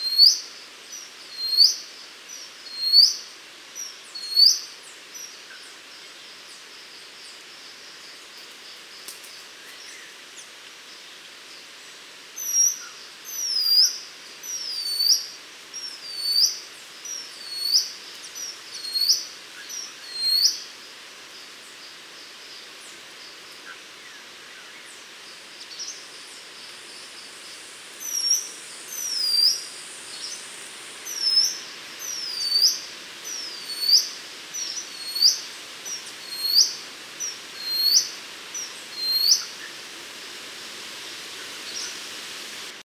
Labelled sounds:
Brazilian Laniisoma (Laniisoma elegans)
- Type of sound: song